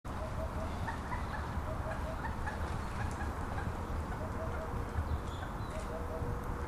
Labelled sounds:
Common Moorhen (Gallinula chloropus)
- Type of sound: call
- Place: parque del alamillo, sevilla, andalucía, Spain
- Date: 2014-11-10